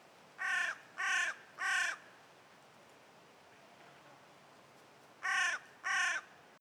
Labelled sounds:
Carrion Crow (Corvus corone)
- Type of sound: alarm call
- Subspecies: corone
- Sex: female
- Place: Botanical school, Jardin des Plantes, Paris, Île-de-France, France
- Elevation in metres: 40
- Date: 2019-09-30 19:00
- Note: Ringed Carrion Crow W003 (nesting female) in territorial display against trespassing neighbours whilst holding a peanut in her beak. Distance: >5m Equipment: Tascam DR-100mkIII + Sennheiser ME66/K6 + Rycote Super Softie Edits: -6dB high-pass filter at 200Hz